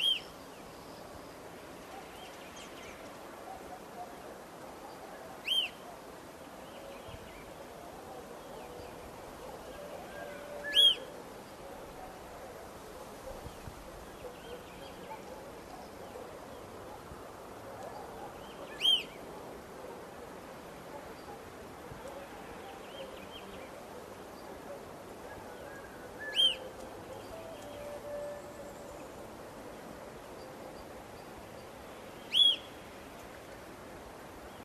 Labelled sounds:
White-crested Elaenia (Elaenia albiceps)